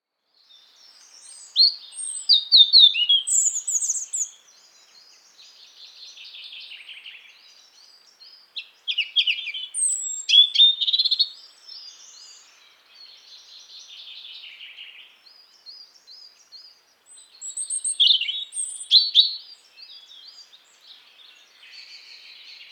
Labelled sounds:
European Robin (Erithacus rubecula)
- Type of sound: song
- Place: Serranía de Ronda (near Parauta), Málaga, Andalucía, Spain
- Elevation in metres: 1200
- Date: 2016-03-24 08:30